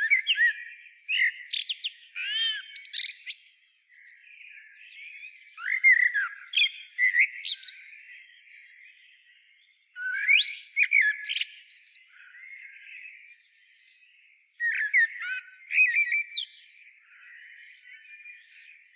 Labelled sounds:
Common Blackbird (Turdus merula)
- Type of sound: song